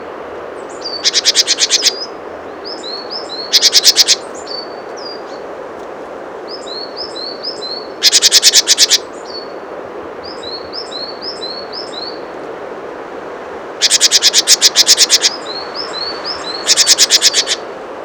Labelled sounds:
Great Tit (Parus major)
- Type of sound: alarm call
- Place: Zonza, Corse-du-Sud, Corse, France
- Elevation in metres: 1300
- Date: 2021-03-02 11:00